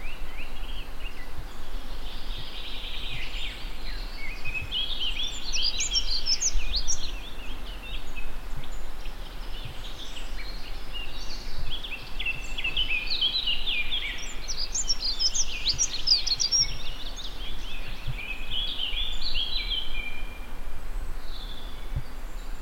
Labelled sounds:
Dunnock (Prunella modularis)
- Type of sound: song